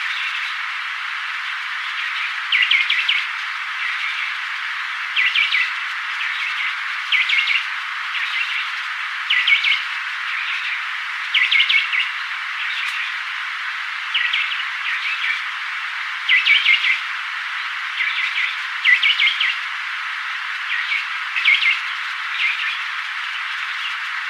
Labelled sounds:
Crissal Thrasher (Toxostoma crissale)
- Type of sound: call